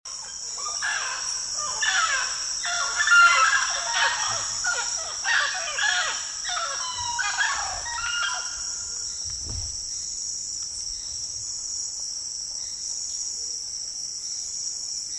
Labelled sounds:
Southern Mealy Amazon (Amazona farinosa)
- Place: PNN Chiribiquete, cunaré- Amú, Colombia
- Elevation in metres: 350
- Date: 2001-01-02